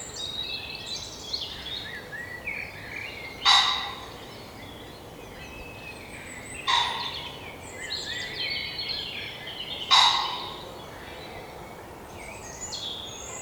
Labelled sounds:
Common Pheasant (Phasianus colchicus)
- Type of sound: call